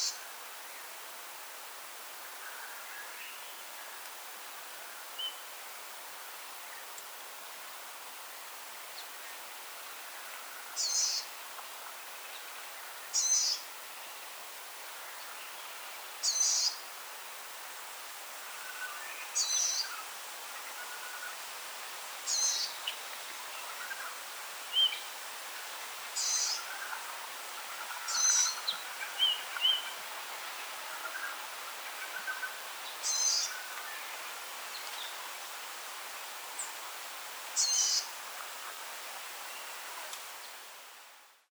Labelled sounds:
Collared Sunbird (Hedydipna collaris)
- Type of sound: call